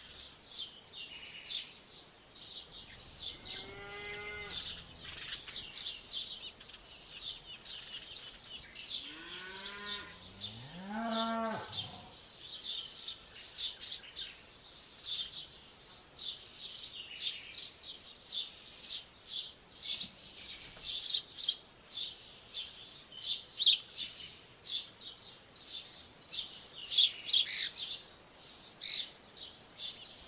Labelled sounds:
House Sparrow (Passer domesticus)